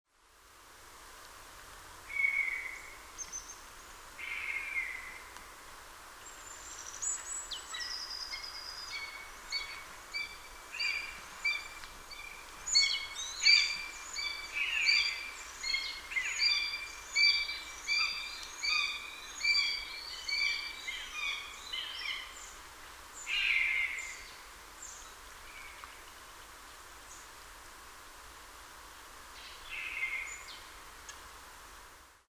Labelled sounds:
Common Buzzard (Buteo buteo)
- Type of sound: begging call
- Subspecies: buteo
- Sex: female, male
- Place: Gmina Leoncin (near Leoncin), nowodworski, mazowieckie, Poland
- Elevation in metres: 70
- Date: 2016-03-14 09:40